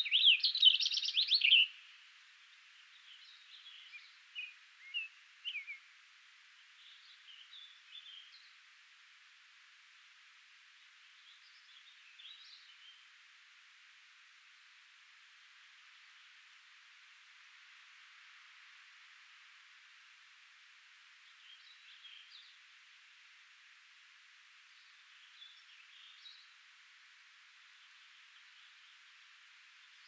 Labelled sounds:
Cassin's Finch (Haemorhous cassinii)
- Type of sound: song